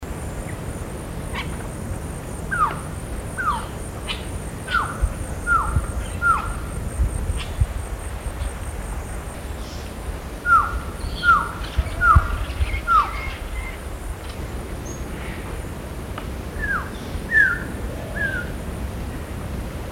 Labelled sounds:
Makira Honeyeater (Meliarchus sclateri)
- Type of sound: call
- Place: Tawaitara 3 km E Kirakira, Makira, Solomon Islands
- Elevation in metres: 20
- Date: 2006-11-25 06:25
- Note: Tape ref. B 563-566, 569-575, 584-588